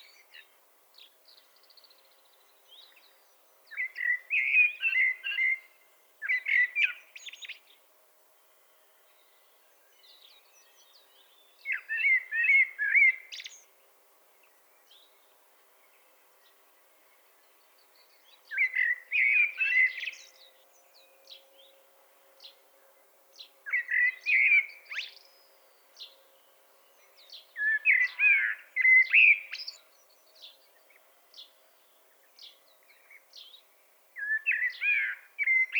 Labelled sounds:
Common Blackbird (Turdus merula)
- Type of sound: song